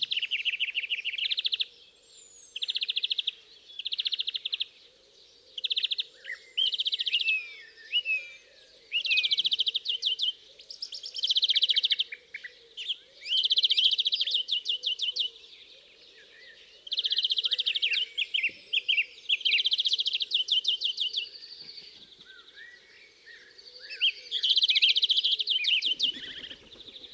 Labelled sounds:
European Greenfinch (Chloris chloris)